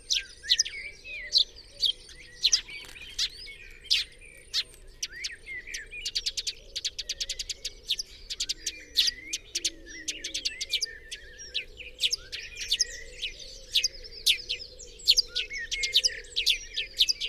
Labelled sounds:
Eurasian Tree Sparrow (Passer montanus)